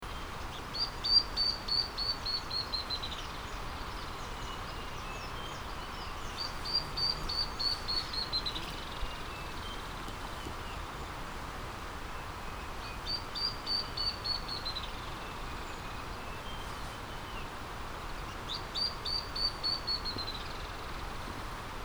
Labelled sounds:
Line-cheeked Spinetail (Cranioleuca antisiensis)
- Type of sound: song
- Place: La Granja minecamp, Chotas, Cajamarca, Peru
- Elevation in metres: 2200
- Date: 2008-08-04 9:30